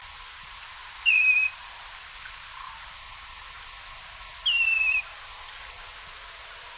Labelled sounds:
Say's Phoebe (Sayornis saya)
- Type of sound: call
- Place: Whitewater Draw NWR, AZ, United States
- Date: 2007-02-18 07:05
- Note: ID certainty 100%. (Archiv. tape 500 side A track 318 seq. A)